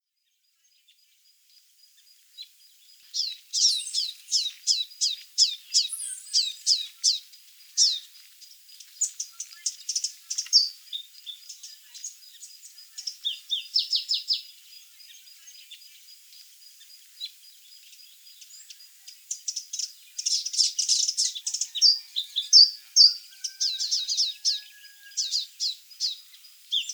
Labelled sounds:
Collared Sunbird (Hedydipna collaris)
- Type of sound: call, song
- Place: Canghungo, Cacheu, Guinea-Bissau
- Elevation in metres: 20
- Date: 2020-01-12 10:59